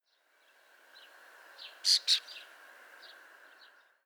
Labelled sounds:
Common Starling (Sturnus vulgaris)
- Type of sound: flight call
- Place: Tychy Hetmańska (near Tychy), Tychy, śląskie, Poland
- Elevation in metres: 260
- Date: 2020-05-23 04:50